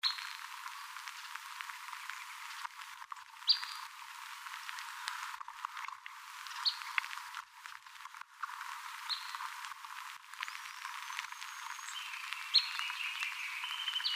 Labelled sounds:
Hammond's Flycatcher (Empidonax hammondii)
- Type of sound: call
- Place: Grand Teton National Park (near Moose), Teton, Wyoming, United States
- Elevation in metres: 2000
- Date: 2013-05-16 09:30